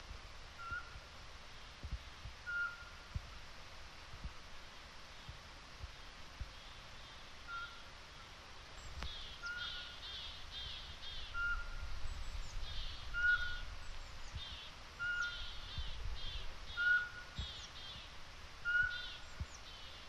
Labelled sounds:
Eurasian Pygmy Owl (Glaucidium passerinum)
- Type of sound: song
- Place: Marmora, Italy
- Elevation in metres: 1600
- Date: 2011-02-12